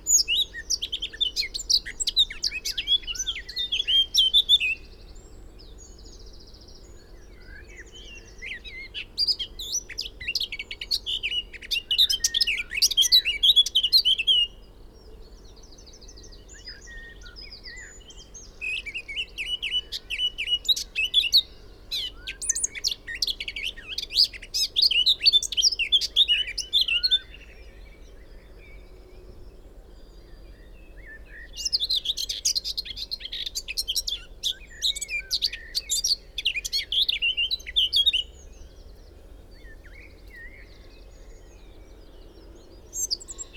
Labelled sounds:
Eurasian Blackcap (Sylvia atricapilla)
- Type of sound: song